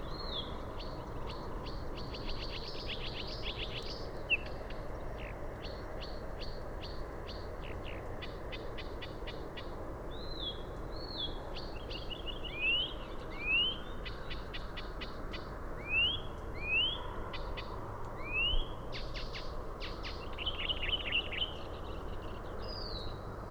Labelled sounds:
Blyth's Reed Warbler (Acrocephalus dumetorum)
- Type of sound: song